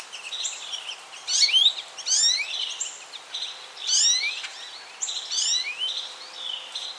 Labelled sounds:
American Goldfinch (Spinus tristis)
- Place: Hendrix Habitat - Fairview, Williamson County, Tennessee, United States
- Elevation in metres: 260
- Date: 2020-11-18 08:00